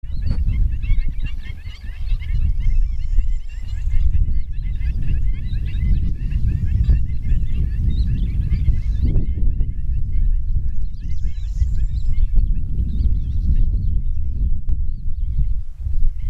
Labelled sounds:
Black-winged Stilt (Himantopus himantopus)
- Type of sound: call
- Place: complejo endorréico de las cabezas de san juan, sevilla, andalucía, Spain
- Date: 2014-04-12